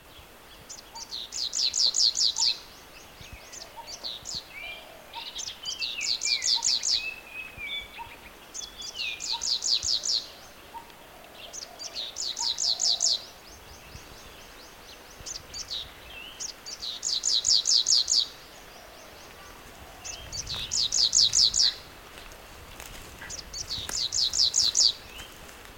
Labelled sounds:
Grey-breasted Prinia (Prinia hodgsonii)
- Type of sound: song
- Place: Sasan, Junagadh, Gujarat, India
- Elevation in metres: 150
- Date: 2012-02-14 11:30
- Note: One in top of acacia tree, in open acacia forest